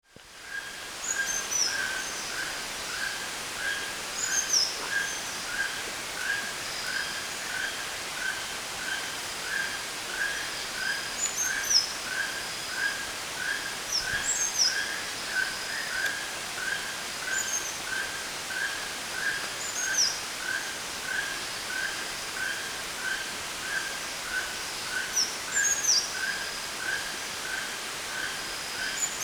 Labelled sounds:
White-winged Tanager (Piranga leucoptera)
- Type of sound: song
- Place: Cusuco National Park, Honduras
- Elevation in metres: 1315
- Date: 2015-06-29 07:46
- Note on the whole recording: Some noise disturbance from a small stream adjacent. Two birds vocalising at 0:01, 0:04, 0:11 etc. Lesser Greenlet faint in back ground e.g. 0:02, 0:24 while Keel-billed Toucans constant and Slate-coloured Solitaire sporadically calling